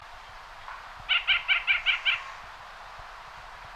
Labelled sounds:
White-breasted Nuthatch (Sitta carolinensis)
- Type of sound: call
- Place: Madera Canyon area, AZ, United States
- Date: 2007-02-16 11:25
- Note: ID certainty 100%. (Archiv. tape 500 side A track 212 seq. A)